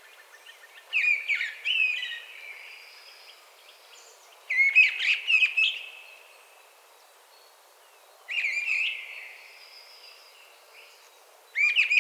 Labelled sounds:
Mistle Thrush (Turdus viscivorus)
- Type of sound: song